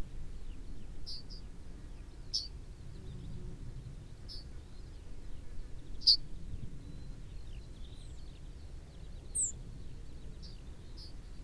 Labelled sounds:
Yellowhammer (Emberiza citrinella)
- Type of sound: call